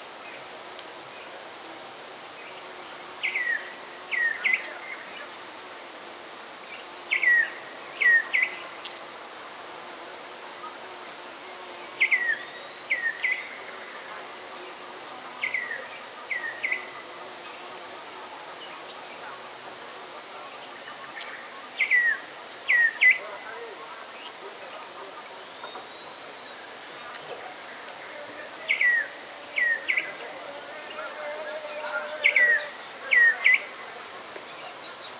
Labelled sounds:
African Emerald Cuckoo (Chrysococcyx cupreus)
- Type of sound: song